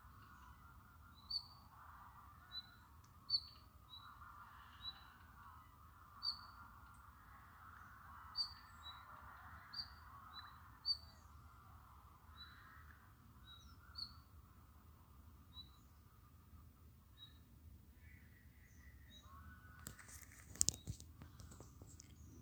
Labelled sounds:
Thrush Nightingale (Luscinia luscinia)
- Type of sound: call